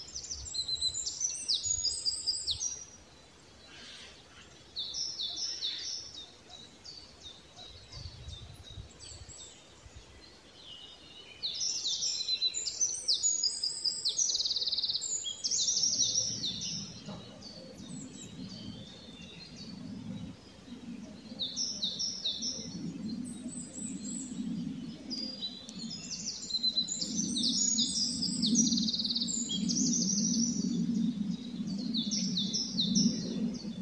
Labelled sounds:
Eurasian Wren (Troglodytes troglodytes)
- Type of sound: song
- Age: adult
- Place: Klokočevik, Općina Garčin, Brodsko-posavska županija, Croatia
- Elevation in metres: 200
- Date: 2021-04-30 09:00